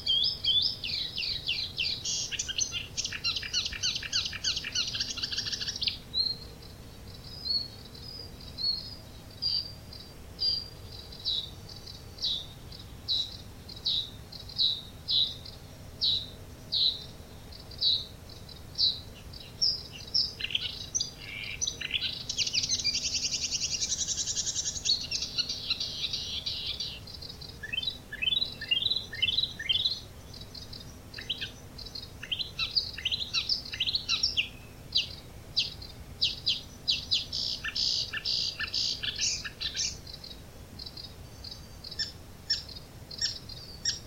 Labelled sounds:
Marsh Warbler (Acrocephalus palustris)
- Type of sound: song